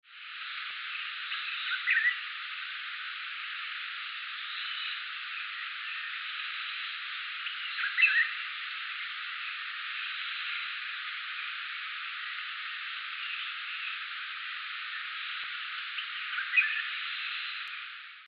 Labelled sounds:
Slender-billed Greenbul (Stelgidillas gracilirostris)
- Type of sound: song
- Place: Gwassi Hills, Kenya
- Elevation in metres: 2050
- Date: 2014-11-03 09:45
- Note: One of several song types which are similar to calls of Common Bulbul, and easily overlooked. This example is quite similar to XC207938 and XC240499